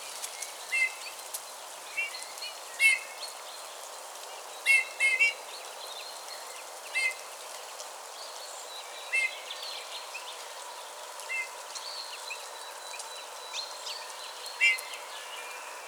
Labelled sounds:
Eurasian Bullfinch (Pyrrhula pyrrhula)
- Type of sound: call